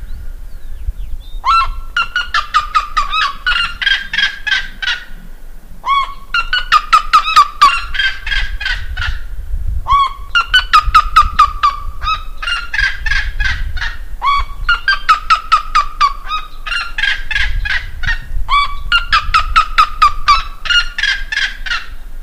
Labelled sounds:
Black-legged Seriema (Chunga burmeisteri)